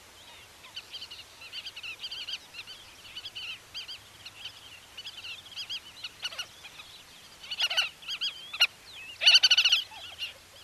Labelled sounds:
Collared Pratincole (Glareola pratincola)